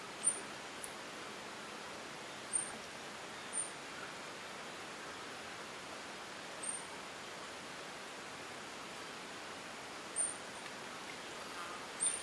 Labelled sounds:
Blacksmith Thrush (Turdus subalaris)
- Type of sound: call
- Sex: male
- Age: adult
- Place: Taquaral de Goiás, Taquaral de Goiás, Goiás, Brazil
- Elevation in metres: 750
- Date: 2022-05-20 11:25
- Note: Um chamado quase imperceptível. Me parece um chamado de contato pois o casal o fazia cada um em uma árvore diferente